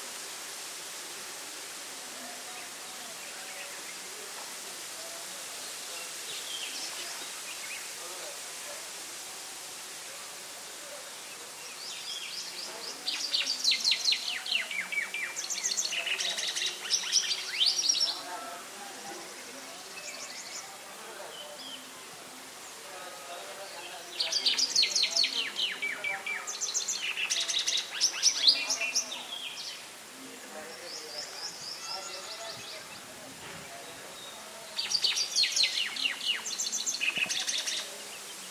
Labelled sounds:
White-browed Wagtail (Motacilla maderaspatensis)
- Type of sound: song